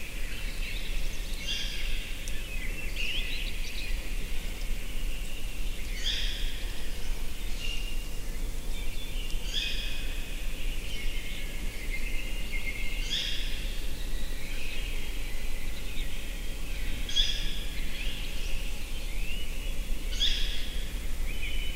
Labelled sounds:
Ural Owl (Strix uralensis)
- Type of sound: begging call